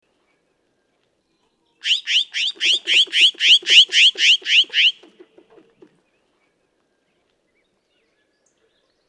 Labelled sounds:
Transvolcanic Jay (Aphelocoma ultramarina)
- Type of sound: call
- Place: Cerro La Bufa, San Sebastián del Oeste, Jalisco, Mexico
- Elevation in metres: 2500
- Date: 2015-05-26 15:00
- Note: calls from the same flock as in XC265478, in response to playback